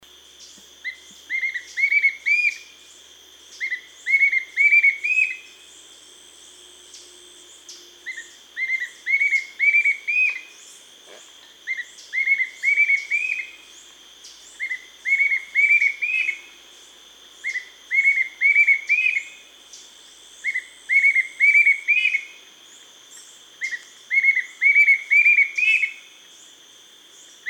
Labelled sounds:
Bright-rumped Attila (Attila spadiceus)
- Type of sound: song
- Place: São Gabriel da Cachoeira, Amazonas, Brazil
- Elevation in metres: 70
- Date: 2004-08-09 06:36
- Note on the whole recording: left bank of rio Negro - campinarana